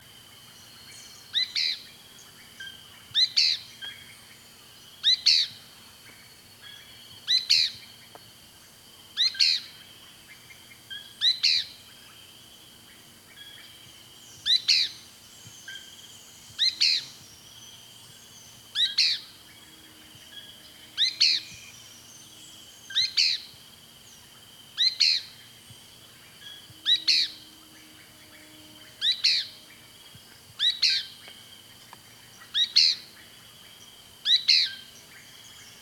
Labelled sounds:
Pale-breasted Spinetail (Synallaxis albescens)
- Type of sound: song
- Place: Palmichal area, Carabobo 600 -, Venezuela
- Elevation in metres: 1400
- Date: 2003-07-22 18:30